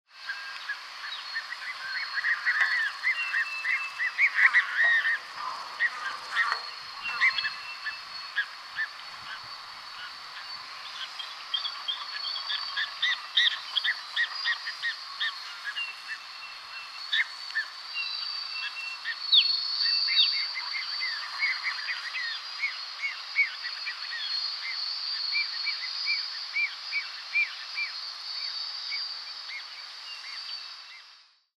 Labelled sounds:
Forbes's Plover (Charadrius forbesi)
- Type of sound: song
- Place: Zambezi rapids, North-western province, Zambia
- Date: 2019-09-23 13:00
- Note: Presumably song and interaction calls of two birds